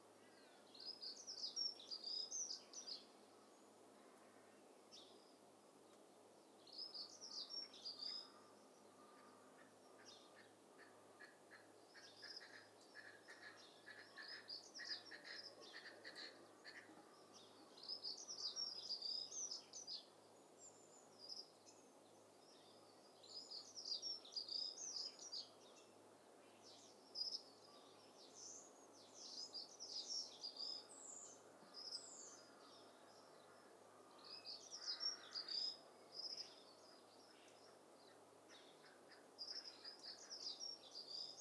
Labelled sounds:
Red-legged Partridge (Alectoris rufa)
- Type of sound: song